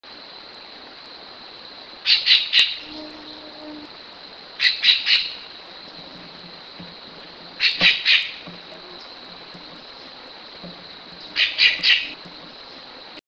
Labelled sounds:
Pale-breasted Thrush (Turdus leucomelas)
- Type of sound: call
- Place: Bairro do Jaceguava, São Paulo, SP, Brazil
- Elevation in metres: 760
- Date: 2008-05-29 07:19